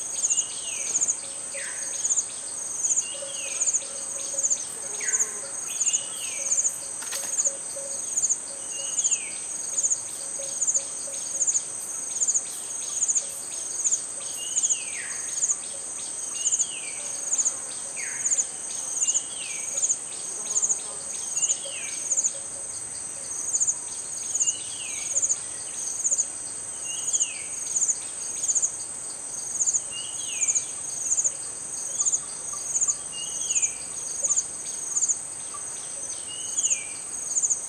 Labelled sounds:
Puff-throated Babbler (Pellorneum ruficeps)
- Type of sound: call